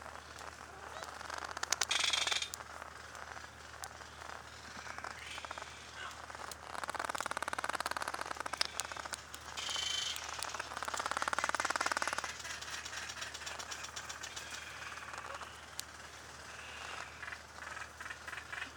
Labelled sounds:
Black Noddy (Anous minutus)
- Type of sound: call